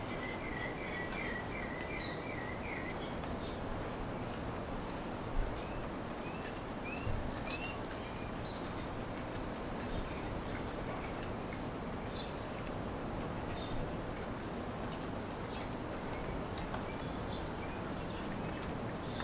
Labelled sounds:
Orange-headed Tanager (Thlypopsis sordida)
- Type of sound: song
- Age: adult
- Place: São Sebastião, Praia da Juréia São Paulo-SP Brasil, Brazil
- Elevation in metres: 10
- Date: 2022-09-26 7:13
- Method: in the hand